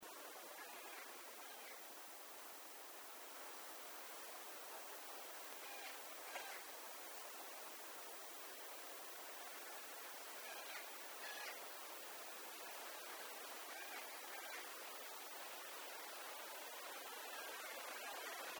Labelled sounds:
Blue-backed Parrot (Tanygnathus sumatranus)
- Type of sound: call
- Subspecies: sumatranus
- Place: Bantimurung - Bulusaraung National Park, Maros, South Sulawesi, Indonesia
- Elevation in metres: 240
- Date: 2014-09-29 06:34